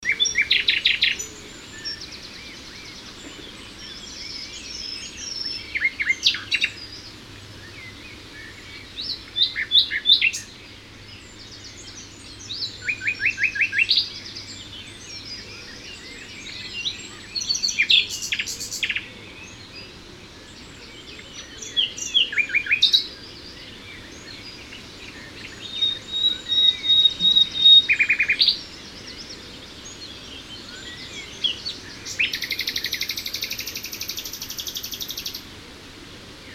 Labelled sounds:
Common Nightingale (Luscinia megarhynchos)
- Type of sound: song
- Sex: male
- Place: Houghton Regis, Central Bedfordshire, England, United Kingdom
- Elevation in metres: 130
- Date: 2004-05-30 04:10
- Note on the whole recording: Nightingale soundscape ... parabolic ... no filtering